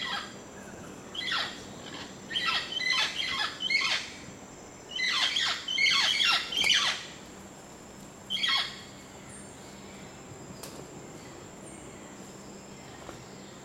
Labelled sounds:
Southern Mealy Amazon (Amazona farinosa)
- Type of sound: song